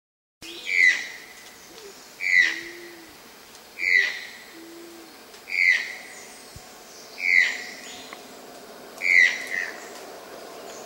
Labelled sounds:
Channel-billed Toucan (Ramphastos vitellinus)
- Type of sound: call, song
- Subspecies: ariel
- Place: Santa Luzia do Itanhi, State of Sergipe, Brazil
- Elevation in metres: 70
- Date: 2014-01-30 09:00